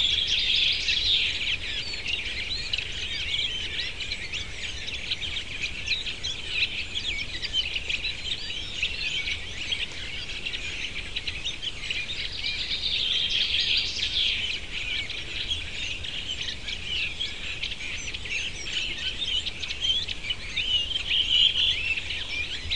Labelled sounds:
Redwing (Turdus iliacus)
- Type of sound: song